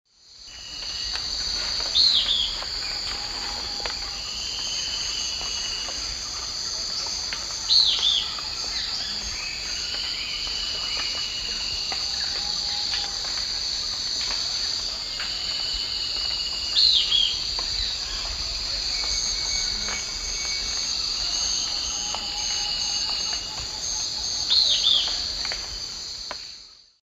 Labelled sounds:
Euler's Flycatcher (Lathrotriccus euleri)
- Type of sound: call, song, song or call
- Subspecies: bolivianus
- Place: Napo: Río Hollín 17 road km NE Archidona, Ecuador
- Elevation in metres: 750